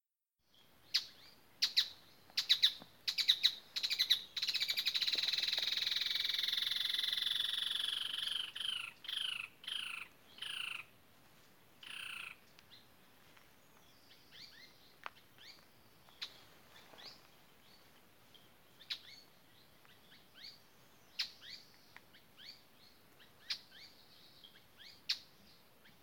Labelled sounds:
Ash-colored Tapaculo (Myornis senilis)
- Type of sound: call, song
- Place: Villamaría, Caldas, Colombia
- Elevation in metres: 2900
- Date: 2018-06-25 17:45